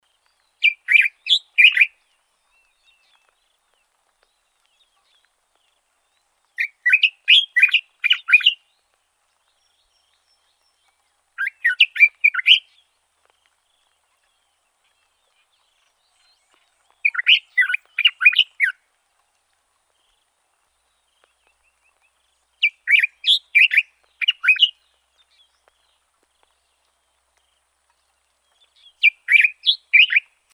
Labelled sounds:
African Red-eyed Bulbul (Pycnonotus nigricans)
- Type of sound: song
- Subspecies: nigricans
- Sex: male
- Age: adult
- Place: Mafikeng Local Municipality (near Madutle), Ngaka Modiri Molema, North West, South Africa
- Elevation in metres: 1400
- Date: 2012-11-24 17:30